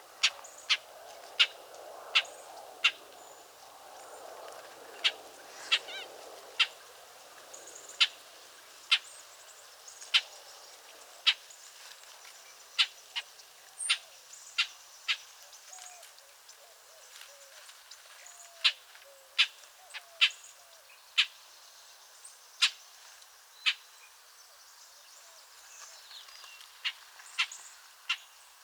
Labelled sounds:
Scott's Oriole (Icterus parisorum)
- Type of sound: call
- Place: Guadalupe Hidalgo, San Lorenzo Cacaotepec, Oaxaca, Mexico
- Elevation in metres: 1600
- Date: 2022-01-04 08:30